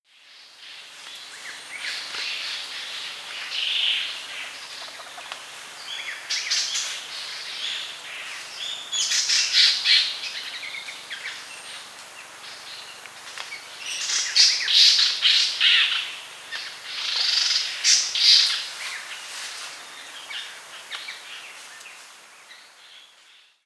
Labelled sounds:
Pin-striped Tit-Babbler (Mixornis gularis)
- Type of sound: call
- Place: Khlong Suan, Khlong Saeng Wildlife Sanctuary, Suratthani Province, Thailand
- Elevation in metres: 110
- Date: 2016-02-02 08:00